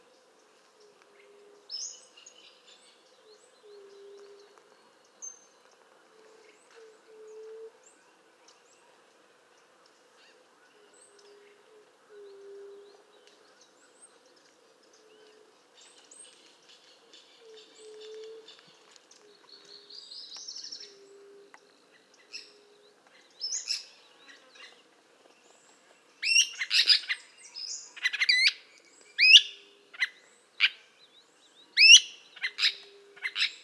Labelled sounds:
Nutting's Flycatcher (Myiarchus nuttingi)
- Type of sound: call